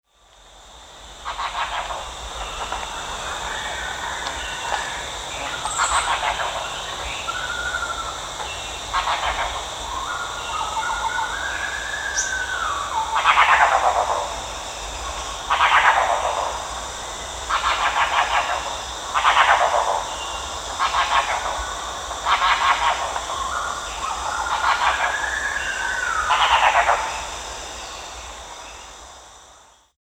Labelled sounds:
Red-bearded Bee-eater (Nyctyornis amictus)
- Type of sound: song
- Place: Danum Valley, Sabah, Borneo, Malaysia
- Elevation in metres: 240